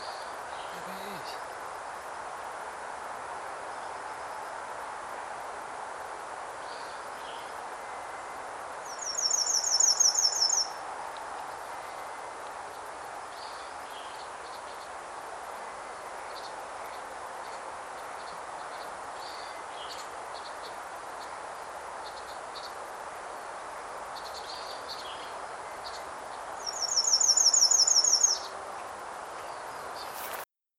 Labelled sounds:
Pale-legged Leaf Warbler (Phylloscopus tenellipes)
- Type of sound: song